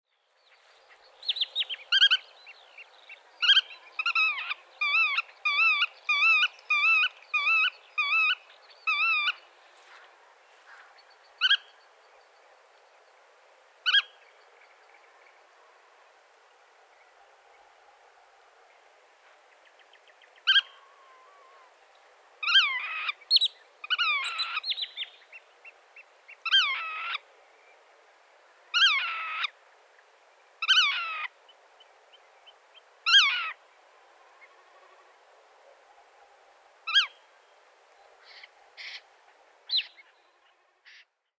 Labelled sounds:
Black-tailed Godwit (Limosa limosa)
- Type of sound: call
- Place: Gmina Szreńsk (near Przychód), Mława County, Masovian Voivodeship, Poland
- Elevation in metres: 110
- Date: 2015-05-04 21:30